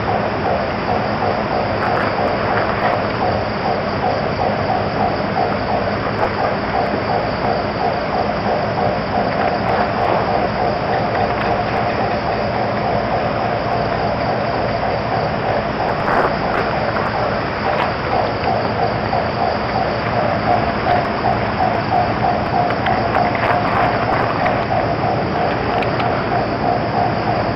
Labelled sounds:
Large-tailed Nightjar (Caprimulgus macrurus)
- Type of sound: call
- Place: Pulau Ubin, Singapore
- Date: 2019-03-23 19:36
- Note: Recording heavily amplified. Low frequency "coughing" call, not as often heard as the "chonk chonk" call